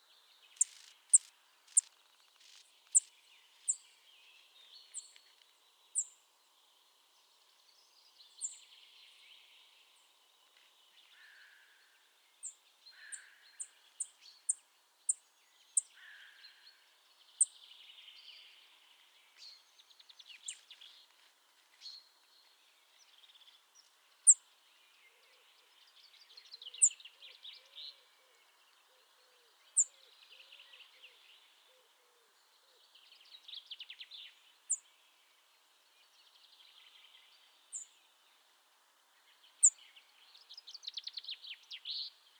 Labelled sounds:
Cirl Bunting (Emberiza cirlus)
- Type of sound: alarm call, call, flight call
- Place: Forêt Domaniale des Trois Pignons (near Arbonne-la-Forêt), Seine-et-Marne, Île-de-France, France
- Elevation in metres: 70
- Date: 2019-02-23 08:00